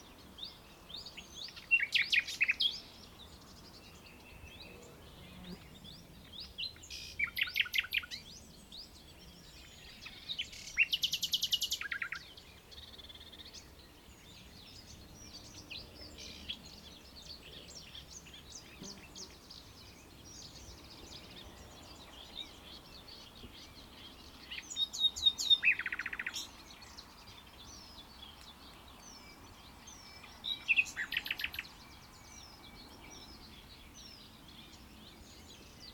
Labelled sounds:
Common Nightingale (Luscinia megarhynchos)
- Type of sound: song